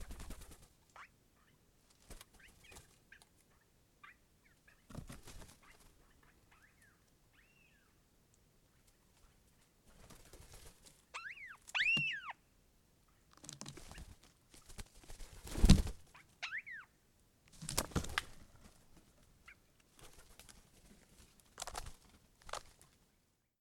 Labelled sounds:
Siberian Jay (Perisoreus infaustus)
- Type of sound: call